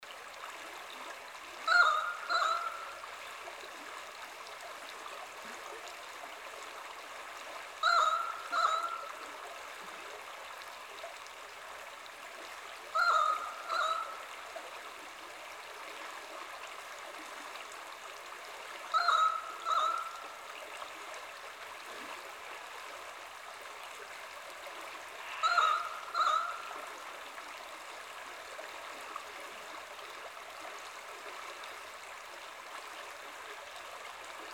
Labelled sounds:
Pied Currawong (Strepera graculina)
- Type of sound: call
- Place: Royal National Park, New South Wales, Australia
- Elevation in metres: 50
- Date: 2014-03-05 07:30
- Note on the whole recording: Recorded by a stream of the hacking river. Taken from a 13 hour recording. Microphone was deployed around 6.30pm and picked up around 8.00am the following morning